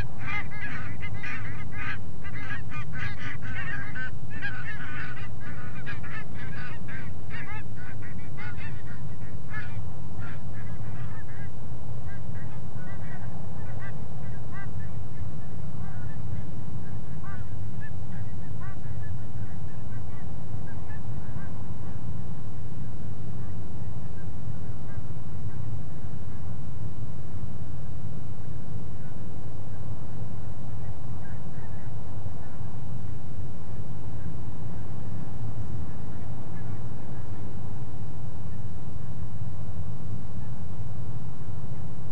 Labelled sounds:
Barnacle Goose (Branta leucopsis)
- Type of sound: nocturnal flight call